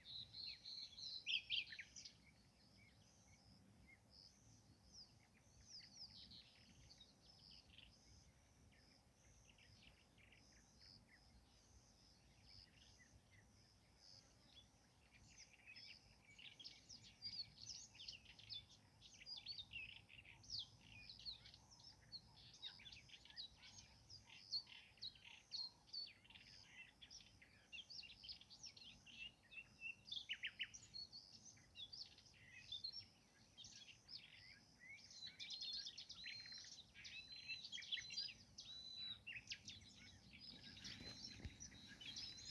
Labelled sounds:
White-throated Robin (Irania gutturalis)
- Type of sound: song
- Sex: male
- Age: adult
- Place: Kingori, Meru, Arusha Region, Tanzania
- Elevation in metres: 900
- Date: 2021-02-16 07:00